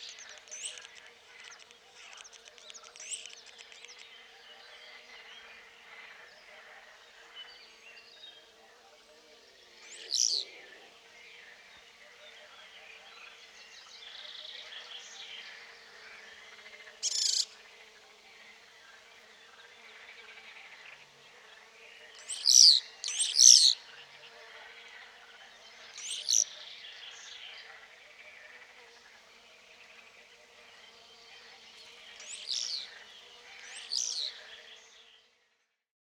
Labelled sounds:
Common Starling (Sturnus vulgaris)
- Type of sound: song